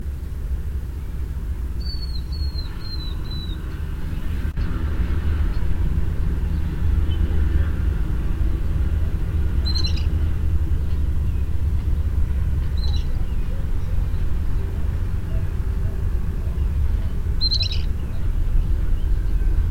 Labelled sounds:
Northern Beardless Tyrannulet (Camptostoma imberbe)
- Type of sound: song
- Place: Oaxaca, Oaxaca, Oaxaca, Mexico
- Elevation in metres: 1700
- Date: 2014-03-04 07:30
- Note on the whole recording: background noise